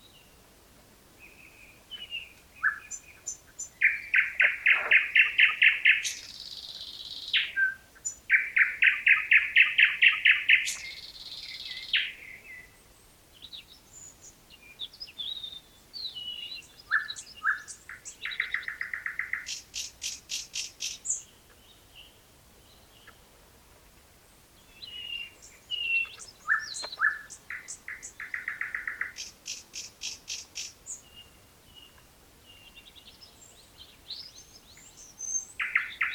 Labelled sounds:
Thrush Nightingale (Luscinia luscinia)
- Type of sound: song